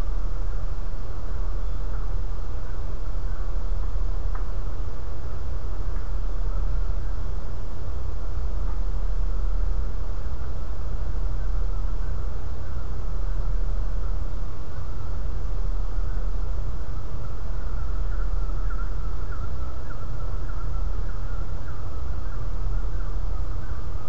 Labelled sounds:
Black Tinamou (Tinamus osgoodi)
- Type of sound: song